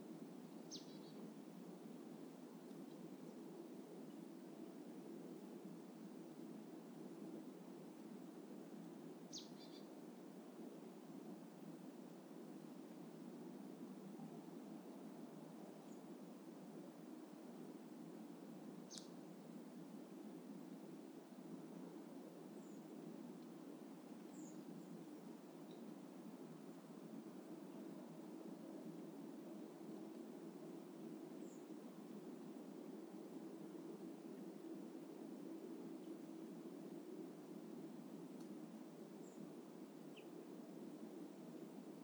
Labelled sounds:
Marsh Tit (Poecile palustris)
- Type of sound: call